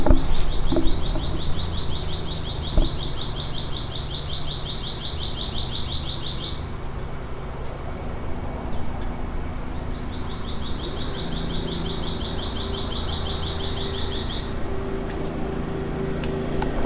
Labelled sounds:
Scrub Greenlet (Hylophilus flavipes)
- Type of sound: song
- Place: Guaduas, Cundinamarca, Colombia
- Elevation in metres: 800
- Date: 2017-04-12 07:30
- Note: One individual heard of forest edge at canopy in secondary vegetation. Recording distance was 12 meters